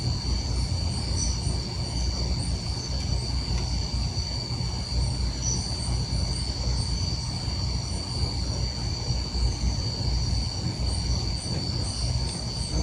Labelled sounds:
Philippine Eagle-Owl (Bubo philippensis)
- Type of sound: call